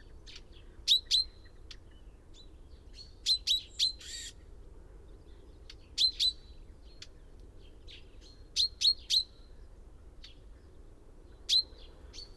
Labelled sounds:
Common Chaffinch (Fringilla coelebs)
- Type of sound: call